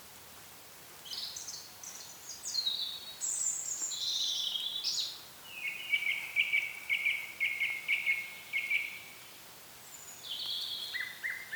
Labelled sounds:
Song Thrush (Turdus philomelos)
- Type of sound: song